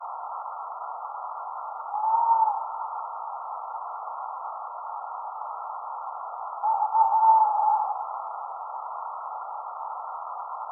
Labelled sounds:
Tawny Owl (Strix aluco)
- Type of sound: call, song
- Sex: male
- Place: Siebentischwald, Augsburg, Bavarian Swabia, Bavaria, Germany
- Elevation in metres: 500
- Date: 2014-12-16 05:00